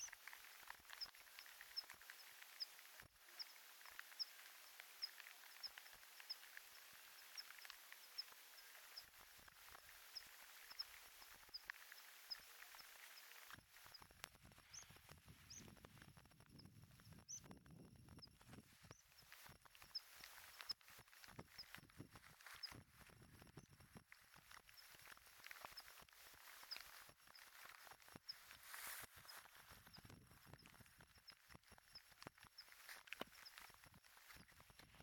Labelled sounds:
Water Pipit (Anthus spinoletta)